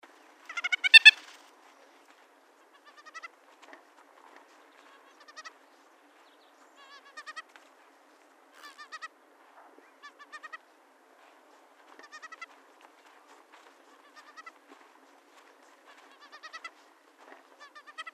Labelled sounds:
Peruvian Thick-knee (Burhinus superciliaris)
- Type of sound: call
- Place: Pantanos de Villa, Lima, Peru
- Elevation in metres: 5
- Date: 2009-11-29 13:00